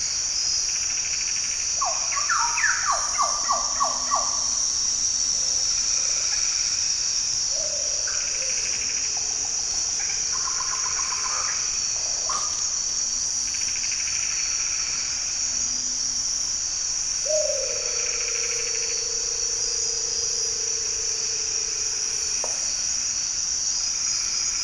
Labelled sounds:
Tagula Butcherbird (Cracticus louisiadensis)
- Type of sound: song
- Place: Tagula Island., Milne Bay Province, Papua New Guinea
- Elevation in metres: 300
- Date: 2017-05-06 05:30
- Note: Frogmouth calls several times before butcherbird is heard. Faint low whoooo is from Manucode